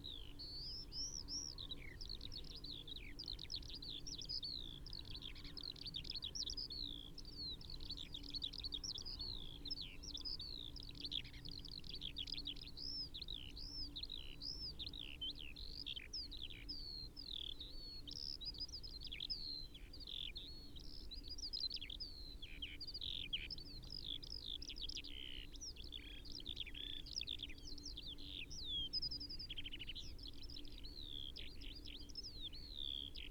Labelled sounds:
Eurasian Skylark (Alauda arvensis)
- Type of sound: song